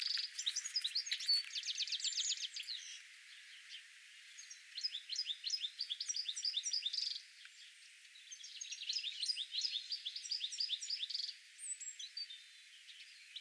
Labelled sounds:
European Goldfinch (Carduelis carduelis)
- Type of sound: song
- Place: Labenne, Landes forest, Aquitaine, France
- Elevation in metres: 0
- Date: 2023-03-20 10:00